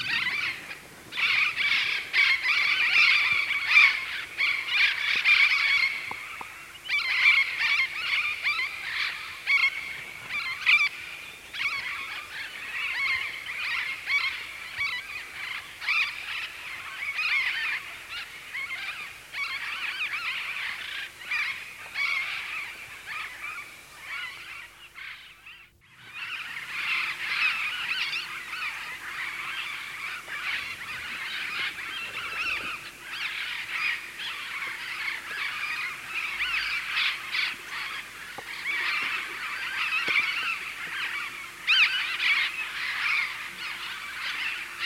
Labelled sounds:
Yellow-eared Parrot (Ognorhynchus icterotis)
- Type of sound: perched and flying birds at roost